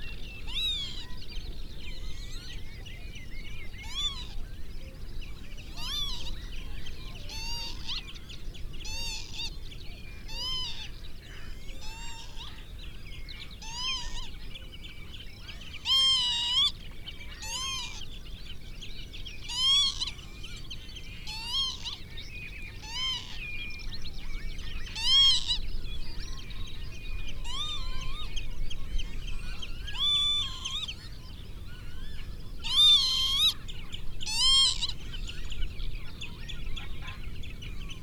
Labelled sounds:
Northern Lapwing (Vanellus vanellus)